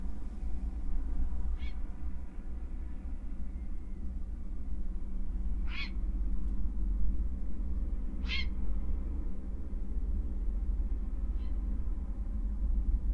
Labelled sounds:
Grey Heron (Ardea cinerea)
- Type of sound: nocturnal flight call
- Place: Great Britain, North Yorkshire, England, United Kingdom
- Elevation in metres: 30
- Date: 2020-04-23 00:30